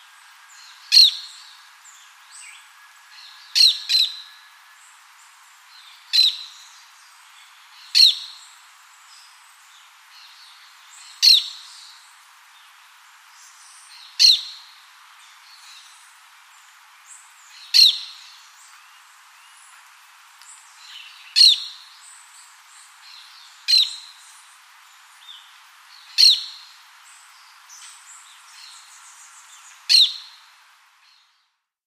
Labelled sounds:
Plain Parakeet (Brotogeris tirica)
- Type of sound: call
- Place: Itatiaia National Park, hotel Donati, Brazil
- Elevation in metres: 950
- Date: 2016-08-29 10:00